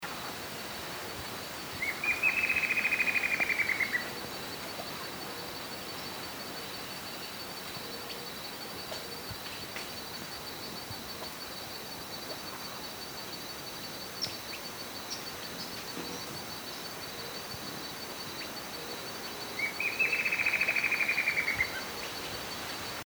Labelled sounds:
Ash-throated Antwren (Herpsilochmus parkeri)
- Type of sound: song
- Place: Quebrada Mishquiyacu, Moyobamba, San Martin, Peru
- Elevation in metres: 1100
- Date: 2013-07-10 11:00